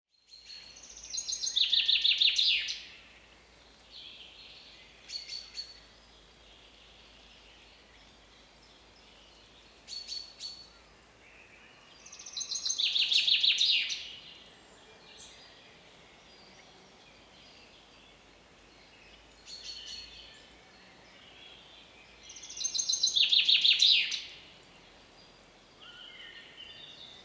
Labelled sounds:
Common Chaffinch (Fringilla coelebs)
- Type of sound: song
- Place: Kvasovo, Berehivs'kyi district, Zakarpattia Oblast, Ukraine
- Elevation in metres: 130
- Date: 2023-04-27 12:00